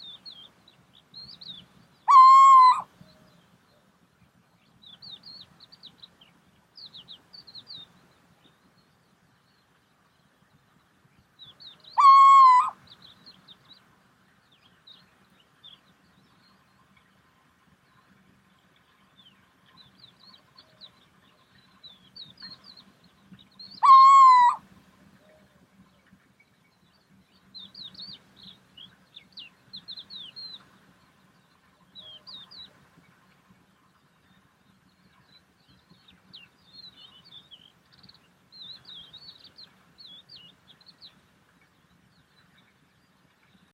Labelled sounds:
Little Owl (Athene noctua)
- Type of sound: call